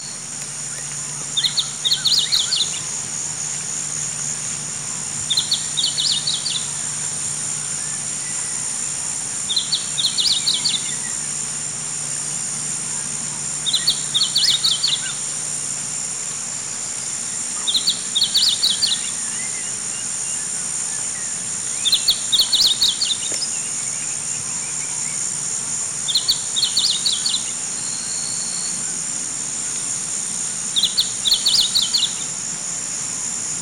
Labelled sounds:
Blue Bunting (Cyanocompsa parellina)
- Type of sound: song
- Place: Rancho Cielito, Tamaulipas, Mexico
- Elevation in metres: 100
- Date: 2000-06-03 08:00
- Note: ID certainty 100%. (Archiv. tape 102 side A track 61 seq. A)